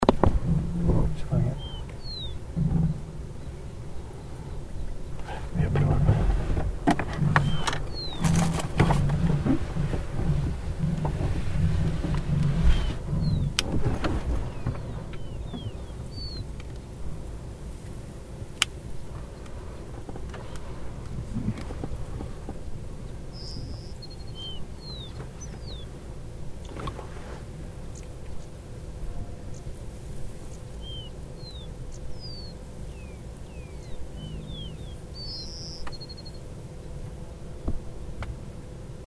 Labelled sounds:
Tawny-bellied Seedeater (Sporophila hypoxantha)
- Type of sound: song
- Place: Entrada a la Estancia Los Osos, Romang, Santa Fe, Argentina
- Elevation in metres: 50
- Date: 2012-03-05